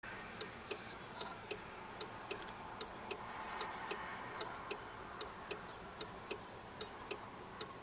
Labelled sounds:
Brant Goose (Branta bernicla)
- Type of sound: call
- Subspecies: nigricans
- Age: adult
- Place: Great Britain, Highland Council, Scotland, United Kingdom
- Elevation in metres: 20
- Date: 2019-11-26 14:30
- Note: Recording of a possible vagrant Grey-bellied Brant ssp nigricans amongst a flock of Pink-footed Geese in the Highlands of Scotland